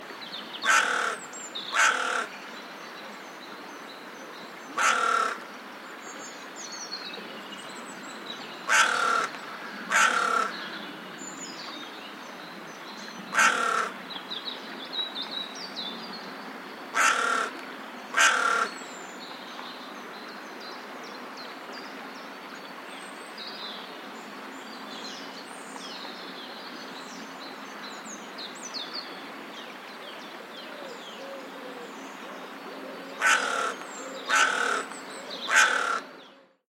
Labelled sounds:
Carrion Crow (Corvus corone)
- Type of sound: call
- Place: Bern, Bern, Bern, Switzerland
- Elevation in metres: 500
- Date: 2016-03-29 10:00